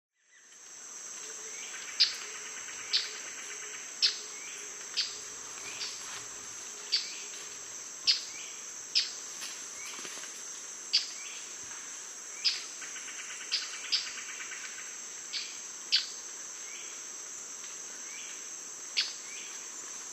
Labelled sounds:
Orinoco Softtail (Thripophaga cherriei)
- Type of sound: call
- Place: Matraca trail, Inirida, Guainia, Colombia
- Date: 2021-11-20 17:00